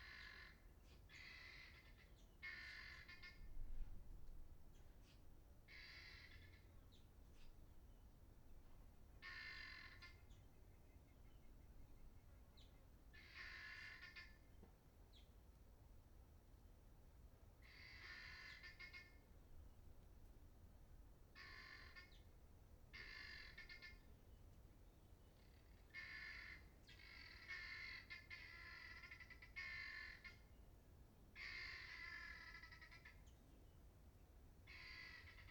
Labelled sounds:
Helmeted Guineafowl (Numida meleagris)
- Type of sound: alarm call